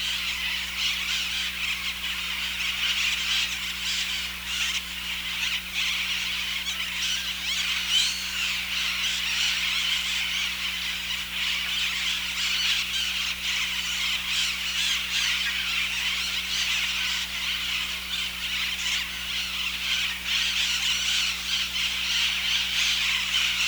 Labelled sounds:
Blue-crowned Parakeet (Thectocercus acuticaudatus)
- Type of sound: flight call